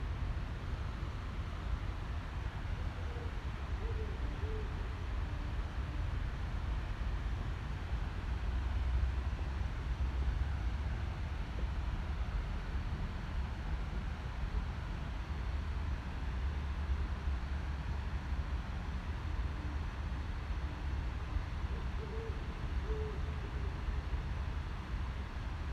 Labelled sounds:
Great Horned Owl (Bubo virginianus)
- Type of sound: Duet, song
- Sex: female, male
- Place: ZooMAT, Tuxtla Gutiérrez, Chiapas, Mexico
- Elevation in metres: 700
- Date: 2017-10-25 18:50
- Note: Recording low-pass filtered